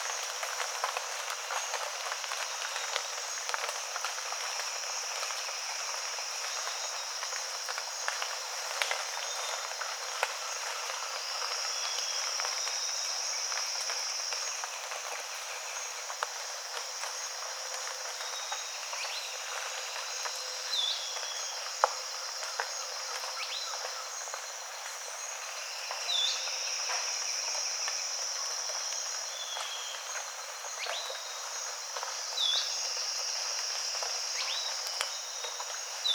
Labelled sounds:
Amazonian Scrub Flycatcher (Sublegatus obscurior)